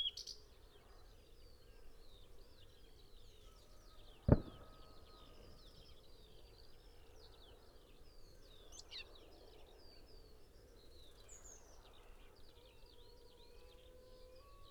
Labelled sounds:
Common Whitethroat (Curruca communis)
- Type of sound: song